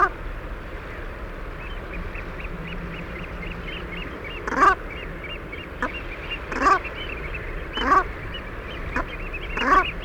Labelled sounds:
Brant Goose (Branta bernicla)
- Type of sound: call
- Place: Suffolk Coastal District, Suffolk, England, United Kingdom
- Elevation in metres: 0
- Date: 2000-04-22
- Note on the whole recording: Brent goose call ... RSPB Havergate Island ... not filtered ... parabolic ... downloaded in mono ... background noise ... recorded mid morning ... with a break towards end